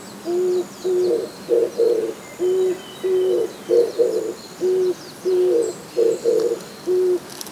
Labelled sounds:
Oriental Turtle Dove (Streptopelia orientalis)
- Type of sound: song
- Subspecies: stimpsoni
- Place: Amami National forest, north part of Amami, Japan
- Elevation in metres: 260
- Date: 2018-03-04 10:30